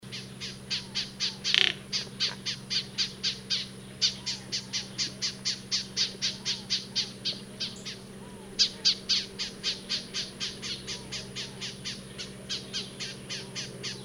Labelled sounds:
Greater Roadrunner (Geococcyx californianus)
- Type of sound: bill rattle
- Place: San Bernardino National Wildlife Refuge, Cochise County, Arizona, United States
- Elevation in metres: 1100
- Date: 2013-08-23 12:54
- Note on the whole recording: 2nd recording of this individual; from about 4 meters up in a hackberry; being mobbed by Bell's Vireo